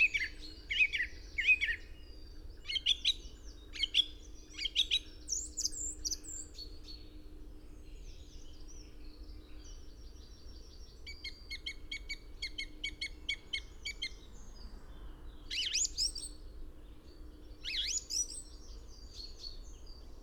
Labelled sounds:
Song Thrush (Turdus philomelos)
- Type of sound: song